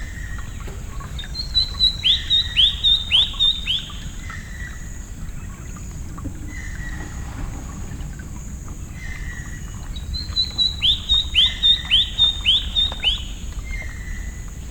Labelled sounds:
Lesser Cuckooshrike (Lalage fimbriata)
- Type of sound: song
- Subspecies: schierbrandi
- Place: Darul Makmur, Kabupaten Nagan Raya, Aceh, Indonesia
- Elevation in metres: 10
- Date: 2011-04-19 08:35